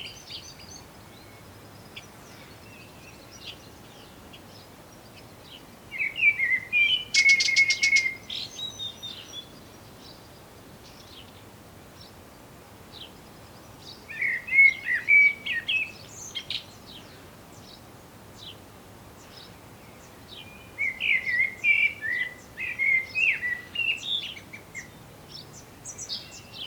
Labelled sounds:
Common Blackbird (Turdus merula)
- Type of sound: song